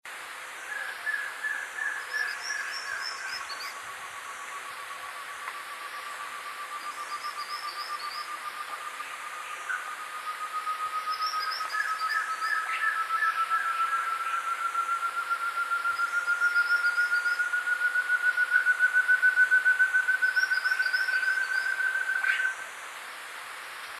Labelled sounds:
Cryptic Antthrush (Chamaeza meruloides)
- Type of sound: song
- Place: Parque Nacional de Itatiaia, Itatiaia, Rio de Janeiro, Brazil
- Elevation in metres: 1000
- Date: 1995-07-16 9:40
- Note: DCB 086-5